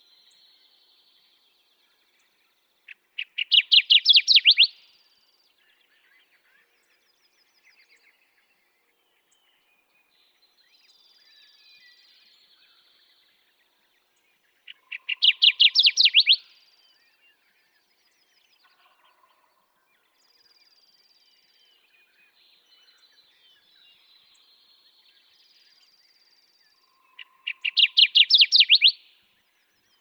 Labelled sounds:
Kirtland's Warbler (Setophaga kirtlandii)
- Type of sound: song